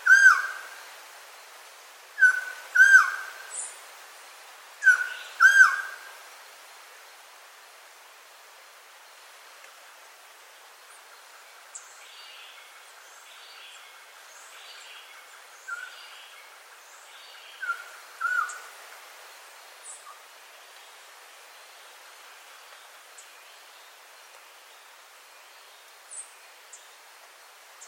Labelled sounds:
Crested Quetzal (Pharomachrus antisianus)
- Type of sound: song